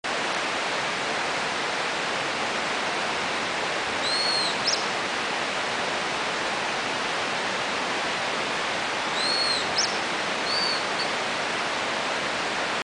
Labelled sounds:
Rufous-thighed Kite (Harpagus diodon)
- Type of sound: call
- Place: Vidal Ramos, Brazil
- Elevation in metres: 360
- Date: 2008-12-20 15:35